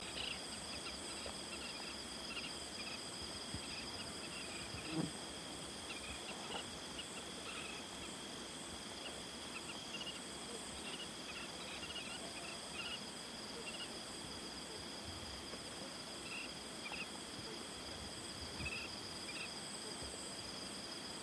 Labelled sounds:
Oriental Plover (Charadrius veredus)
- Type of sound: contact notes
- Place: Malahara, Muapitine, Lautem, East Timor
- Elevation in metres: 330
- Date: 2004-11-20 08:00
- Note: ????IDENTFICATION On Lake Iralalaro